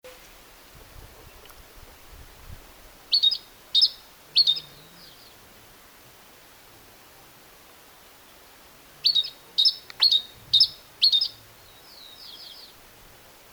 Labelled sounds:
Grey-hooded Sierra Finch (Phrygilus gayi)
- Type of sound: song
- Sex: male
- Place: Estacion Biologica Juan Mazar Barnett, Lago Buenos Aires, Santa Cruz, Argentina
- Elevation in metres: 700
- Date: 2018-01-04 08:30
- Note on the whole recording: About 30ft away